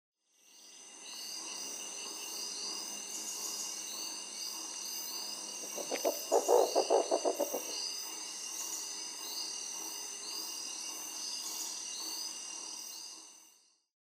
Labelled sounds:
Rusty-barred Owl (Strix hylophila)
- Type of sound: song
- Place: Intervales State Park. Residential area, Brazil
- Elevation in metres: 850
- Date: 2013-12-26 20:07